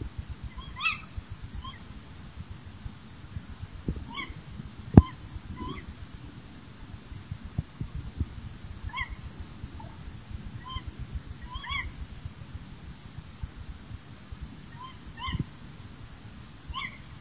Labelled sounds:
Tawny Owl (Strix aluco)
- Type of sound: alarm call